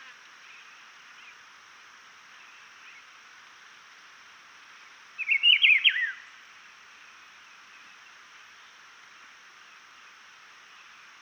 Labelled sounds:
Rufous-browed Peppershrike (Cyclarhis gujanensis)
- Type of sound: call